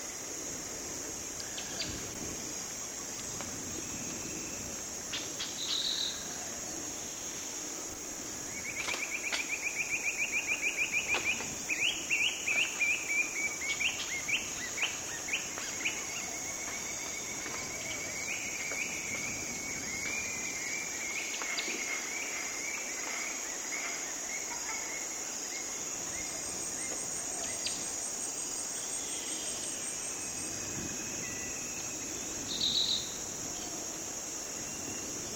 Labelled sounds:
Golden-sided Euphonia (Euphonia cayennensis)
- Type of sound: song